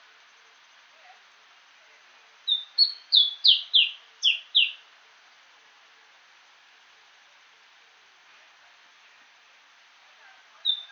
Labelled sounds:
Splendid Sunbird (Cinnyris coccinigastrus)
- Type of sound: song